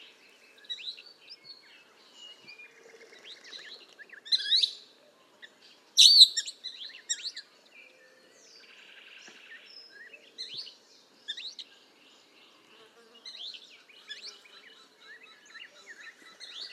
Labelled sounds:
Thick-billed Kingbird (Tyrannus crassirostris)
- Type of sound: call